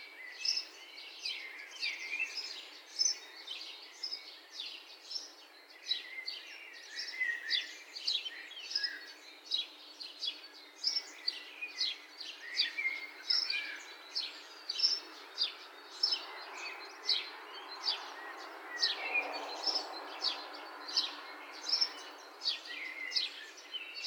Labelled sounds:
House Sparrow (Passer domesticus)